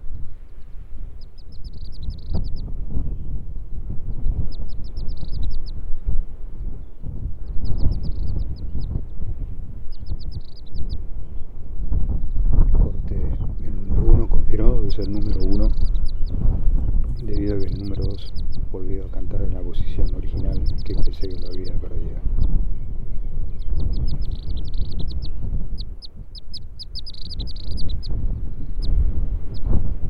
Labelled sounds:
Buff-winged Cinclodes (Cinclodes fuscus)
- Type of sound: song